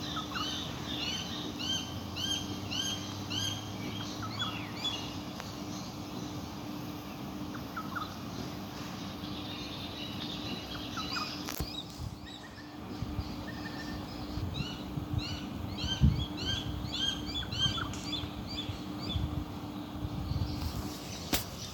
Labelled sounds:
Grey Goshawk (Accipiter novaehollandiae)
- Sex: male
- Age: adult
- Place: Charles Darwin University, Darwin Municipality, Northern Territory, Australia
- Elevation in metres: 10
- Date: 2021-10-01 08:31
- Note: call from immature beside nest; bird was at branching stage; adult further off calls in response; 7.82 seconds of recording removed, at 0:14-0:15 (loud wind noise, no goshawk vocalisations)